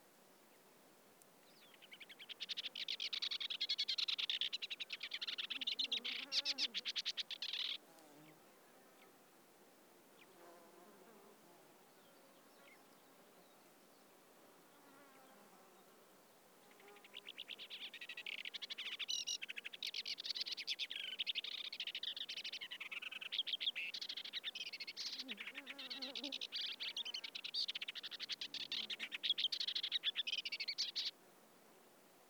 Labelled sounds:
Sykes's Warbler (Iduna rama)
- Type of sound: song